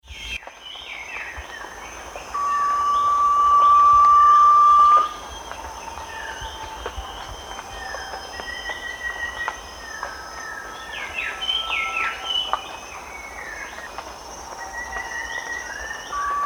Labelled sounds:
Black-crowned Pitta (Erythropitta ussheri)
- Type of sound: song
- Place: Danum Valley, Sabah, Borneo, Malaysia
- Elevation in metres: 240